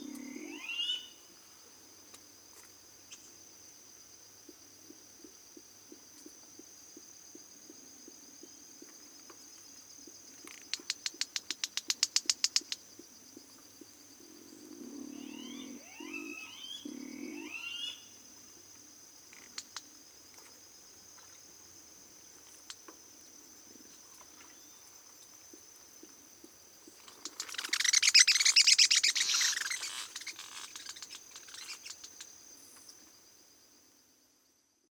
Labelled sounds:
Wren-like Rushbird (Phleocryptes melanops)
- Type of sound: song